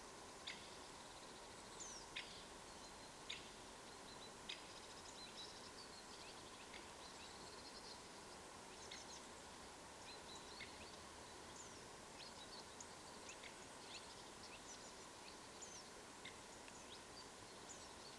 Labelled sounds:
Red-throated Pipit (Anthus cervinus)